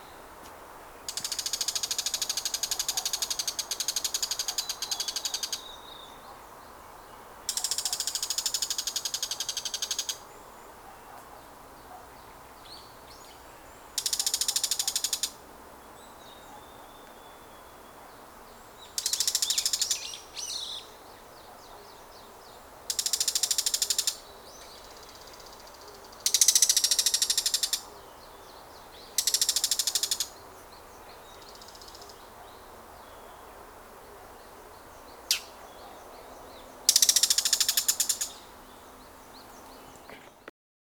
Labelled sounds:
Bull-headed Shrike (Lanius bucephalus)
- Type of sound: alarm call